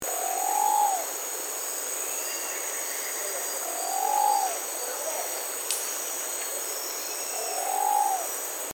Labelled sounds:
Dusky Pigeon (Patagioenas goodsoni)
- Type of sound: growl
- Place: Humedal del Yalare, Esmeraldas, Ecuador
- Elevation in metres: 30
- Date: 2008-01-18 12:30